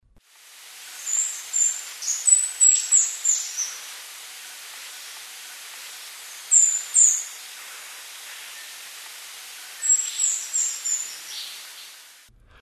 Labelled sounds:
Cinnamon Hummingbird (Amazilia rutila)
- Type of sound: song
- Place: Montibelli, Nicaragua
- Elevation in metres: 400
- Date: 2006-07-07 08:00
- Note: Bird sighted clearly